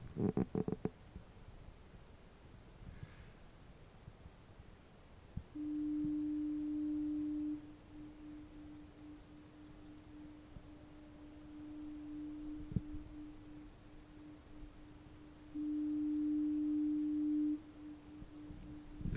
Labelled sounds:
Blackpoll Warbler (Setophaga striata)
- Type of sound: song
- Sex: male
- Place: Seal Island, Yarmouth County, Nova Scotia, Canada
- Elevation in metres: 10
- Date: 2016-06-05 12:04
- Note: Recorded on Seal Island. Unknown male Zoom H2n